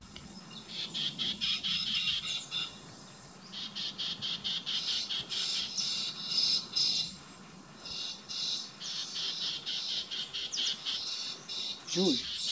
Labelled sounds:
Algerian Nuthatch (Sitta ledanti)
- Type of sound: call
- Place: Babor, Sétif Province, Algeria
- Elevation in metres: 2000
- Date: 2018-11-16 11:18